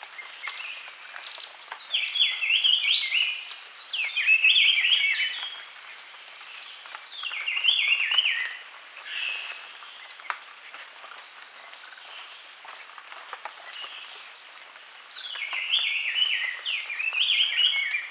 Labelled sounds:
Brown-cheeked Fulvetta (Alcippe poioicephala)
- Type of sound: song